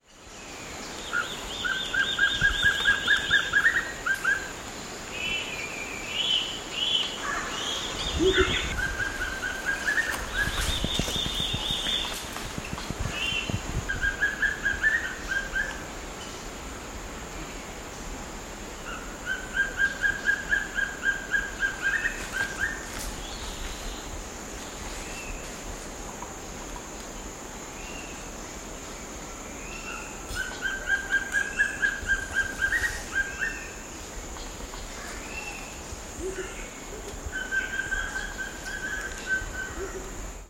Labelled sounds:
Wing-barred Piprites (Piprites chloris)
- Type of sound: song
- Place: Rio Grande forest reserve, Bolívar, Venezuela
- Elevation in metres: 160
- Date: 2011-12-13 00:00